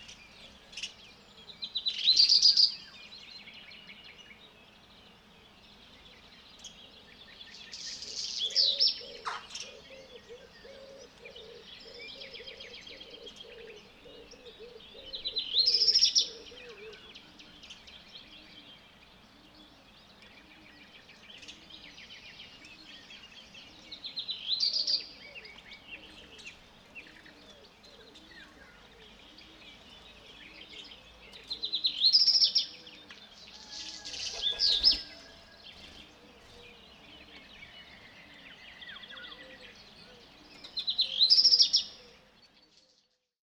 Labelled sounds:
Black Redstart (Phoenicurus ochruros)
- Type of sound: song